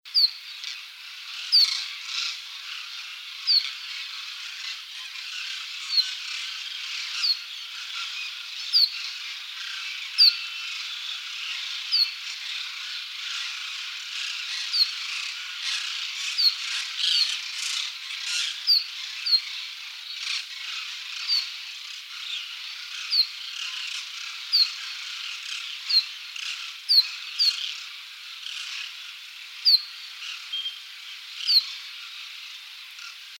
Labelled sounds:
Brown Rock Chat (Oenanthe fusca)
- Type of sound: call
- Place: Khichan, Jodhpur, Rajasthan, India
- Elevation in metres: 220
- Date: 2014-01-16 09:19